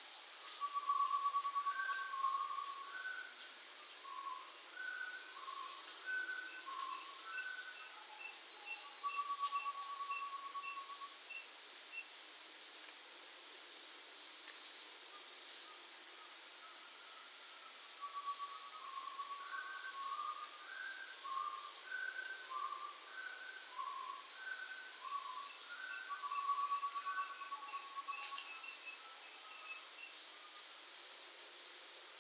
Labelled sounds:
Amazonian Pygmy Owl (Glaucidium hardyi)
- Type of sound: song